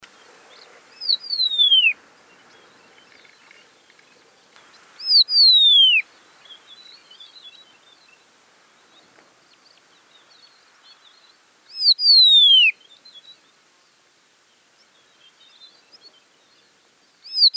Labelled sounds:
Cape Long-billed Lark (Certhilauda curvirostris)
- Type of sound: song
- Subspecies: curvirostris
- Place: Redenburg Rd, West Coast DC, Western Cape, South Africa
- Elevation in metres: 40
- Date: 2019-10-21 08:41